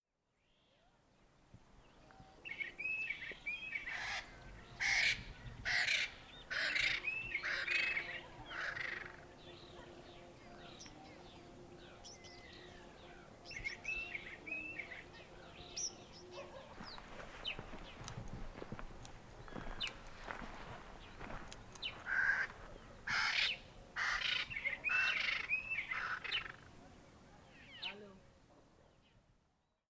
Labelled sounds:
Clapperton's Spurfowl (Pternistis clappertoni)
- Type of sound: call
- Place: Mountain View Hotel, Lalibela, North Wello, Amhara, Ethiopia
- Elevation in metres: 2400
- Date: 2019-04-07 07:30
- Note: Seen openly on ground on slope by path and then walking uphill before calling from cover. 30 sec between two bursts of calling cut out to remove distracting background noise. Also Northern Fiscal singing from nearly juniper